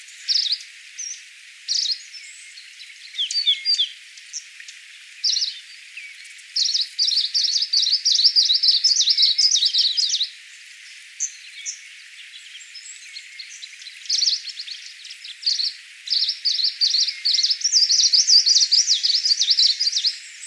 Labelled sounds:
Two-barred Warbler (Phylloscopus plumbeitarsus)
- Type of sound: Song
- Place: Tuul Gol, Mongolia
- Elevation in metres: 1506
- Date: 2010-08-17 09:00